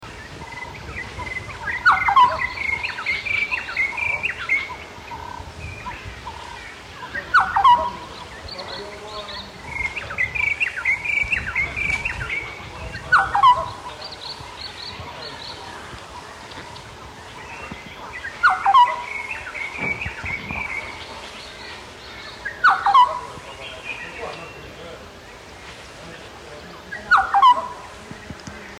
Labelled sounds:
Black-headed Oriole (Oriolus larvatus)
- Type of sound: call
- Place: Pafuri Picnic Area-Kruger, Limpopo, South Africa
- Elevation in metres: 206
- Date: 2003-10-13